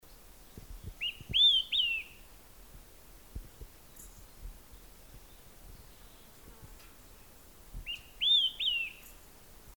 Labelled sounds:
Olive-sided Flycatcher (Contopus cooperi)
- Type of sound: song
- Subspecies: majorinus
- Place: La Corona Arriba, Sierra San Pedro Martir, Baja California, Mexico
- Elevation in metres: 2400
- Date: 2006-05-09